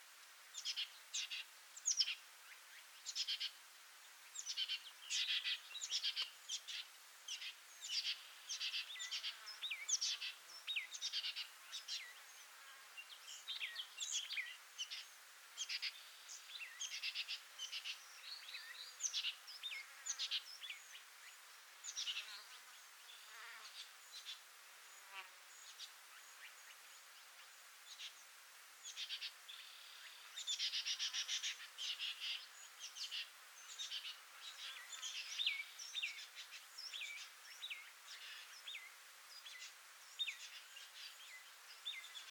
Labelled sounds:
Oak Titmouse (Baeolophus inornatus)
- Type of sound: call